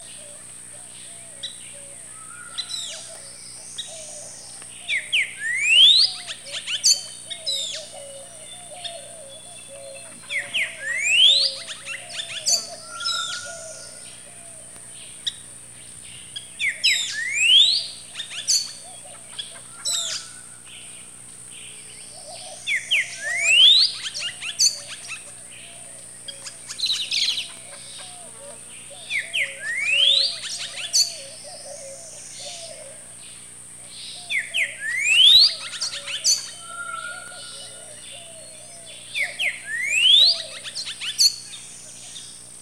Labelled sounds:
Cinnamon-bellied Saltator (Saltator grandis)
- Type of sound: song
- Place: El Naranjo area, San Luis Potosí, Mexico
- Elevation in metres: 200
- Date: 2000-06-06 09:00
- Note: ID certainty 100%. (Archiv. tape 104 side B track 6 seq. B)